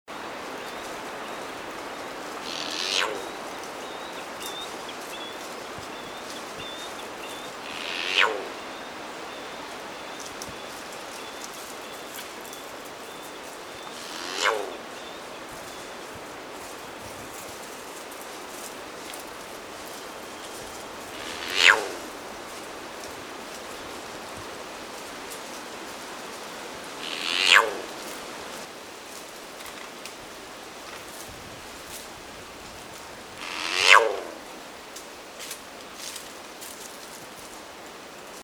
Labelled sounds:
Giant Coua (Coua gigas)
- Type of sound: call
- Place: Berenty Private Reserve, Madagascar
- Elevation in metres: 30
- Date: 2012-11-05
- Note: one can hear the bird walking on the leaf litter